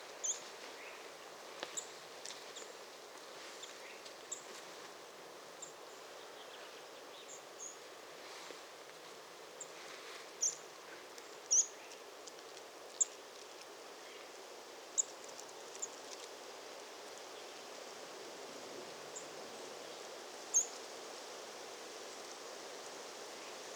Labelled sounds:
Eurasian Nuthatch (Sitta europaea)
- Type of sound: call, flight call
- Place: Rambouillet, Yvelines, Île-de-France, France
- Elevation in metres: 170
- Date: 2020-03-07 07:00